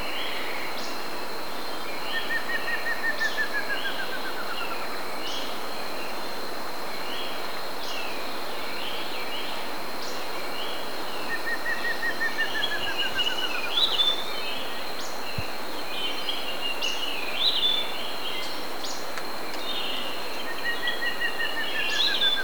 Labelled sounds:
Plain Antvireo (Dysithamnus mentalis)
- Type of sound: song